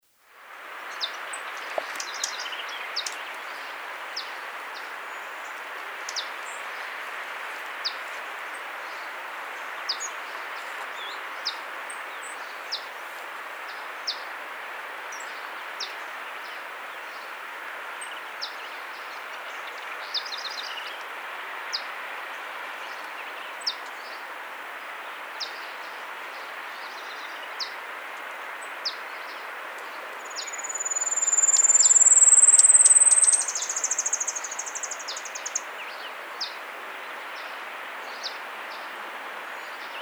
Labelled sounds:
Brown-capped Whitestart (Myioborus brunniceps)
- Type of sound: call, song
- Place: Quillacollo, Cochabamba Department, Bolivia
- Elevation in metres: 3000
- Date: 2016-09-11 07:00
- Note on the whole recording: Calls (from 0:02-0:06) and three songs from a pair in response to playback from about 2m up in arid disturbed brush and agriculture on rocky slope above river